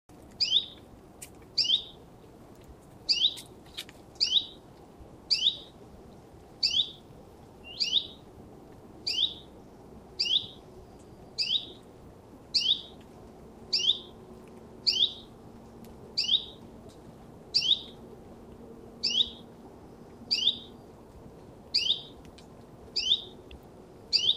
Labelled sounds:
Common Chiffchaff (Phylloscopus collybita)
- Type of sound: call
- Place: Dahme-Spreewald (near Heidesee), Brandenburg, Germany
- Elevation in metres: 40
- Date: 2016-07-28 06:25